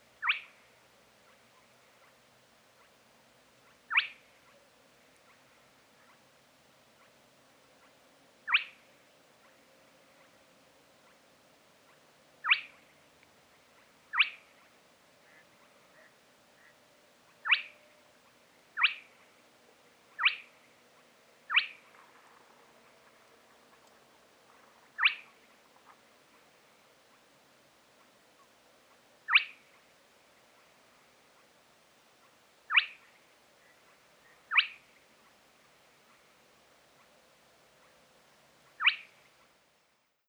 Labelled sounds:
Spotted Crake (Porzana porzana)
- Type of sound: song